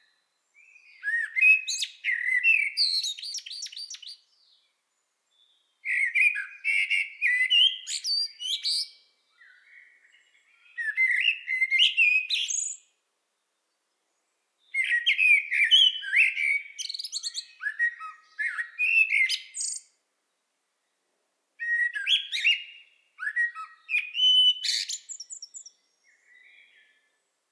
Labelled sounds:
Common Blackbird (Turdus merula)
- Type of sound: song